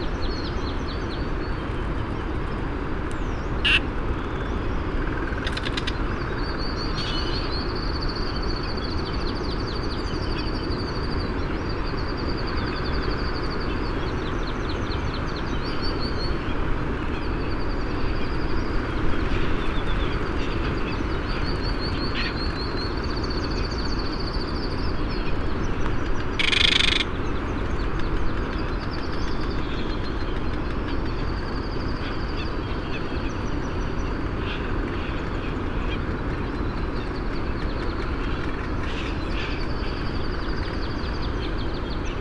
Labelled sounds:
Black Noddy (Anous minutus)